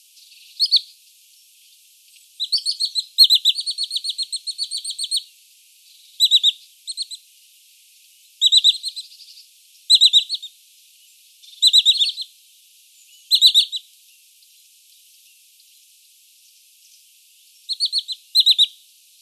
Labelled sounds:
Wood Sandpiper (Tringa glareola)
- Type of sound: flight call
- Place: Momas, Pyrénées-Atlantiques, Aquitaine, France
- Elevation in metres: 150
- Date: 2013-08-30 09:00